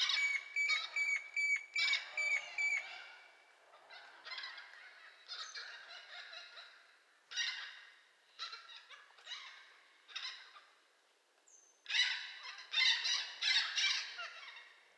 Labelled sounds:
Eared Quetzal (Euptilotis neoxenus)
- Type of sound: song